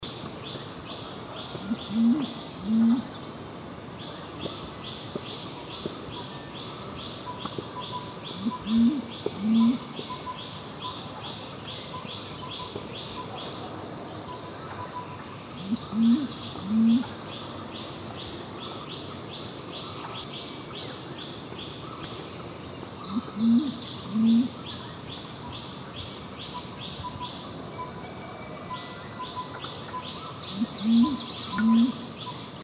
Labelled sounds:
Mountain Imperial Pigeon (Ducula badia)
- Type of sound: song
- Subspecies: griseicapilla
- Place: east of Ho Tuyen Lam Lake, Dalat Plateau, Lam Ha District, Lâm Đồng, Vietnam
- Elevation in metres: 1500
- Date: 2014-03-08 07:04